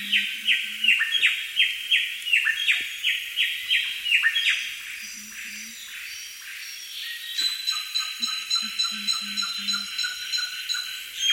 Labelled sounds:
Bare-throated Whistler (Pachycephala nudigula)
- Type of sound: song